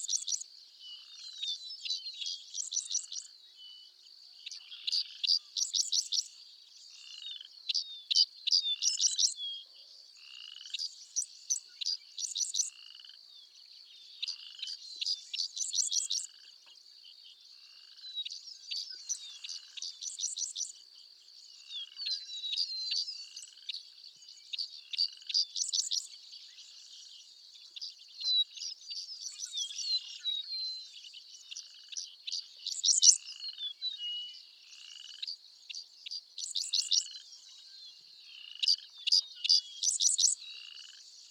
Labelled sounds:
Dickcissel (Spiza americana)
- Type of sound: dawn song